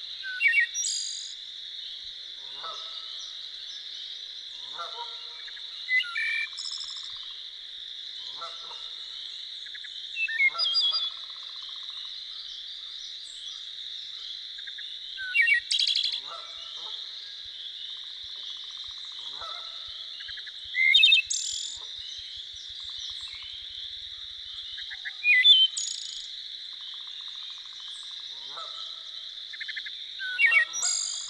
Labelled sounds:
Wood Thrush (Hylocichla mustelina)
- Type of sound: song